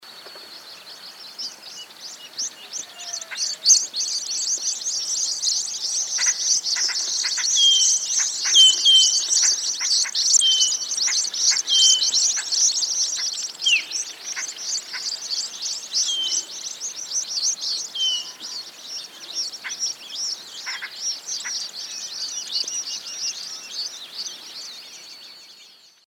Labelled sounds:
White-collared Swift (Streptoprocne zonaris)
- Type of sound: flight call
- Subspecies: zonaris
- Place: Parque Nacional Serra da Canastra, São Roque de Minas, MG, Brazil
- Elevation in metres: 1350
- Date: 2002-10-30 15:50
- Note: Near Cachoeira do Rolinho. Upland Grassland. Large flock, circling high up. Too high for visual identification. IDed by voice